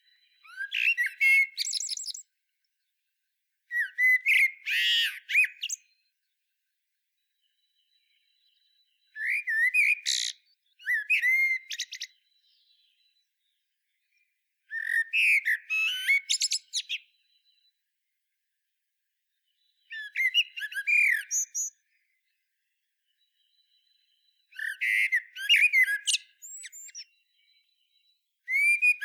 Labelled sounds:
Common Blackbird (Turdus merula)
- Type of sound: song